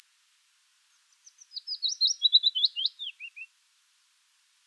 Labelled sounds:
Willow Warbler (Phylloscopus trochilus)
- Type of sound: song
- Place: Vadso, Vadsø, Finnmark, Norway
- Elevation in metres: 20
- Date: 2019-08-29 07:30